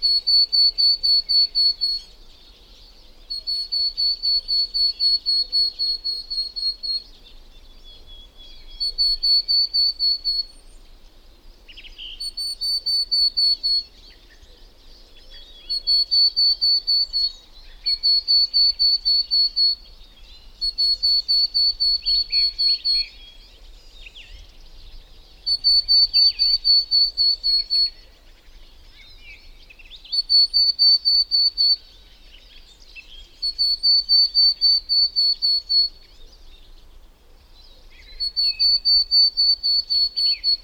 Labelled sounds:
Willow Tit (Poecile montanus)
- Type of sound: song